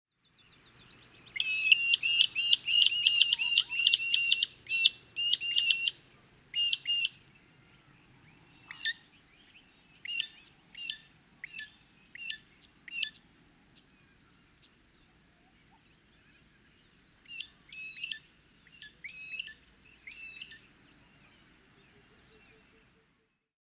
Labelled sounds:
Magpie-lark (Grallina cyanoleuca)
- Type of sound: song
- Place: Karumba, Carpentaria Shire, Queensland, Australia
- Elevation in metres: 0
- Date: 2022-02-03 08:30